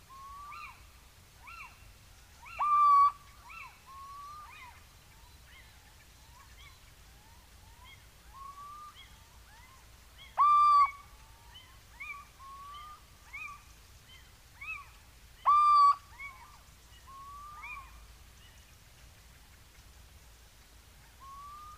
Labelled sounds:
Little Owl (Athene noctua)